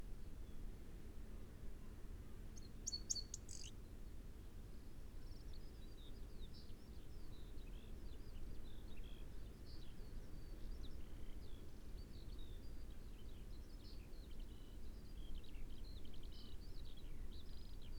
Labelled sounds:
Corn Bunting (Emberiza calandra)
- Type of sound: song
- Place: Ryedale District, (near Helperthorpe), North Yorkshire, England, United Kingdom
- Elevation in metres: 90
- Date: 2021-03-17 07:19